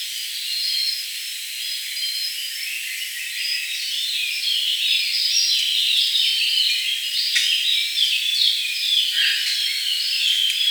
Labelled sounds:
Pemba Sunbird (Cinnyris pembae)
- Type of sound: song